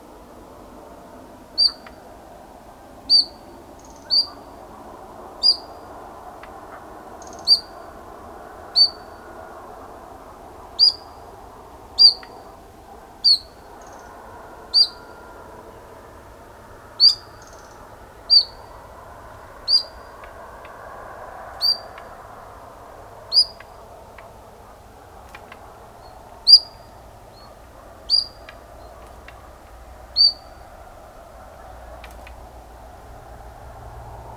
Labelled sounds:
Common Chiffchaff (Phylloscopus collybita)
- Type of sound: call